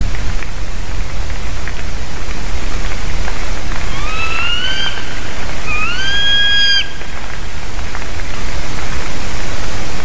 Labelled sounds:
Tawny Owl (Strix aluco)
- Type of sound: call
- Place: Vecpils pagasts, Durbe Municipality, Latvia
- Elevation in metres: 70
- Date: 2019-09-07 01:44
- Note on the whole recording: It was quite dark after some heavy rain. The recording was made from a camera located at the top of a 30 m -tall spruce at a white-tailed sea eagle's nest. The recording is not modified in any way. The surroundings is a mixed forest with broad-leaved and coniferous trees, with on one side a swampy area which was formerly a part of a beaver's territory. The bird was a female tawny owl identified by the voice only. Probably the same bird calls nearby almost every night